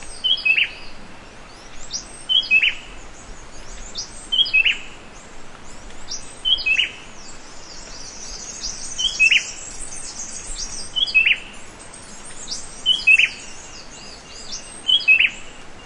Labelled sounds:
Grey-breasted Wood Wren (Henicorhina leucophrys)
- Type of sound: song